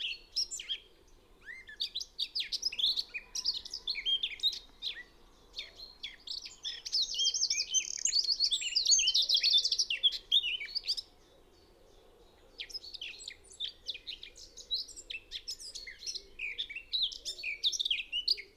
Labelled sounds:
Eurasian Blackcap (Sylvia atricapilla)
- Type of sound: song